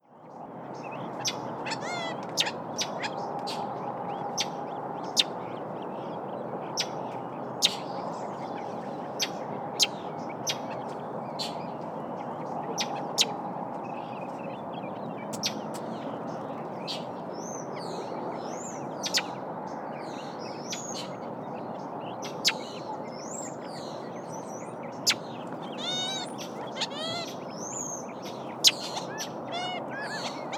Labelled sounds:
Gambel's Quail (Callipepla gambelii)
- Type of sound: call, song
- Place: Cattle Call Park, Brawley, Imperial County, California, United States
- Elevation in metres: -50
- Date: 2017-02-15 7:40